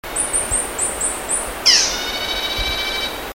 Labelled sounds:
McConnell's Flycatcher (Mionectes macconnelli)
- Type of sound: song
- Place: Suriname
- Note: high pitched notes followed by rather bizarre nasal trill